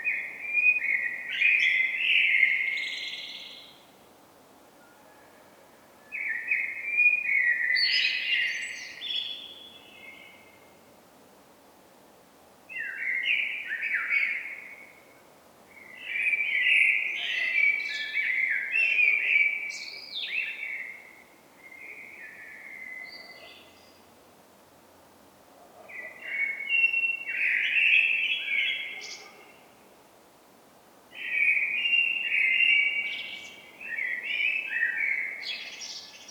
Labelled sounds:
Common Blackbird (Turdus merula)